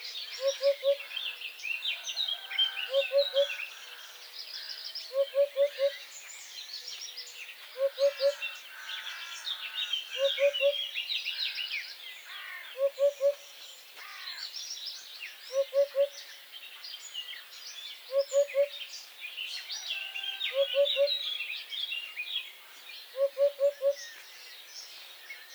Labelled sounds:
Eurasian Hoopoe (Upupa epops)